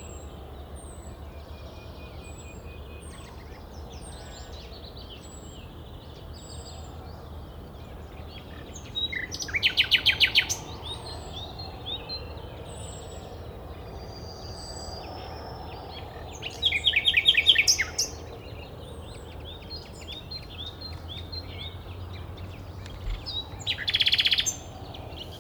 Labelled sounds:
Common Nightingale (Luscinia megarhynchos)
- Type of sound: song